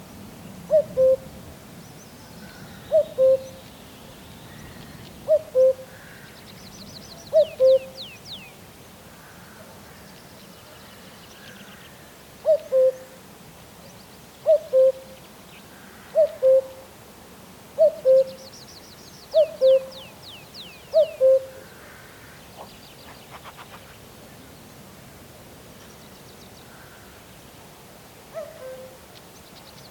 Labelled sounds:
Common Cuckoo (Cuculus canorus)
- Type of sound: song
- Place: De Zoom - Kalmthoutse Heide (near Kalmthout), Antwerpen, Vlaanderen, Belgium
- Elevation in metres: 20
- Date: 2019-06-10 00:00